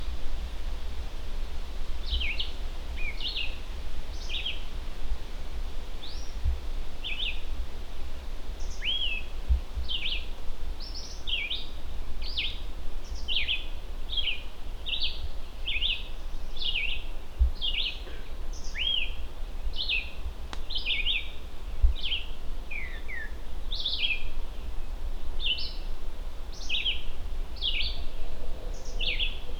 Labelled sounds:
Red-eyed Vireo (Vireo olivaceus)
- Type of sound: song
- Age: adult
- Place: Second College grant (near Errol), Coos County, New Hampshire, United States
- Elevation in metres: 380
- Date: 2020-07-13 17:00
- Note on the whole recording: Bird singing from Maple tree, foraging a little . Despite audio note the bird was, in fact, seen